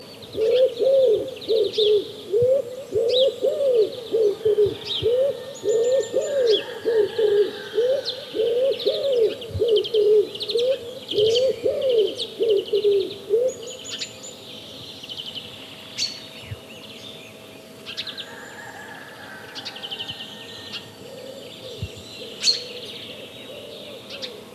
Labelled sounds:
Common Wood Pigeon (Columba palumbus)
- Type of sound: song
- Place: Monasteiro Lluc, Serra Tramuntana, Spain
- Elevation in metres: 480
- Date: 2017-03-11 08:00